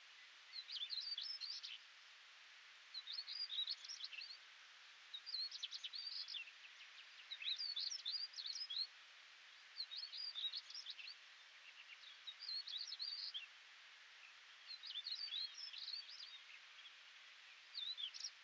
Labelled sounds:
European Stonechat (Saxicola rubicola)
- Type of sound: song